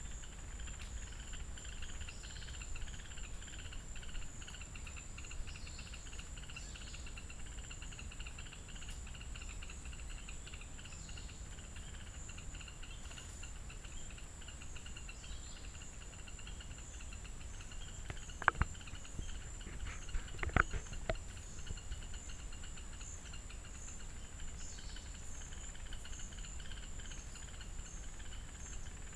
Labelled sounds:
Plain-brown Woodcreeper (Dendrocincla fuliginosa)
- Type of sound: song